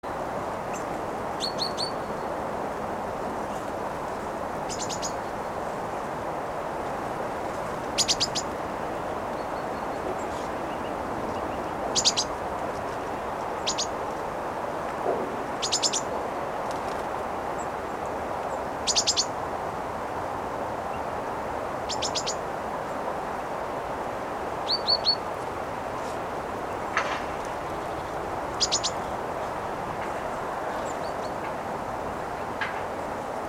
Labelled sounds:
Great Tit (Parus major)
- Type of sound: call
- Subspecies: major
- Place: Cheboksary, gorod Cheboksary, Chuvashia Republic, Russian Federation
- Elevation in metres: 150
- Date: 2015-01-15 11:30